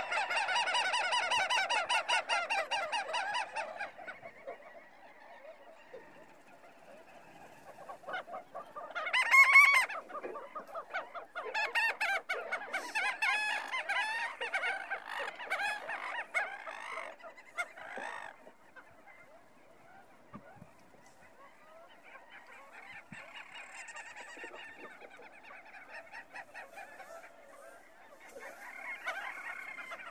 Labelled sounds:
Little Auk (Alle alle)
- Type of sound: call